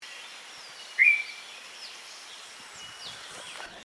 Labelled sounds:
Black-striped Sparrow (Arremonops conirostris)
- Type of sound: call
- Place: Colibri Trail, Rio Ayampe Reserve, Manabí Province, Ecuador
- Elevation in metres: 30
- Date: 2017-12-15 09:00
- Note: Understory of dry forest about 20ft away